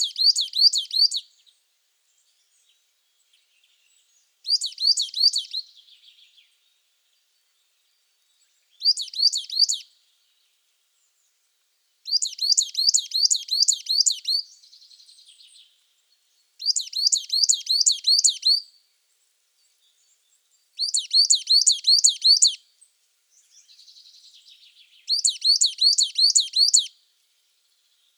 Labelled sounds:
Coal Tit (Periparus ater)
- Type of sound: song